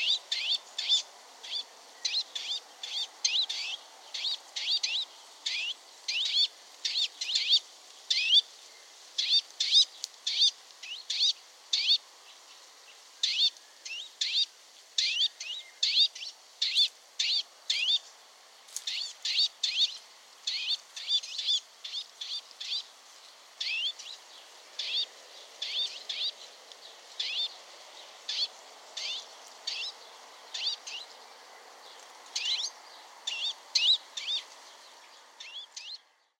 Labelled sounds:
Western Bonelli's Warbler (Phylloscopus bonelli)
- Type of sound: call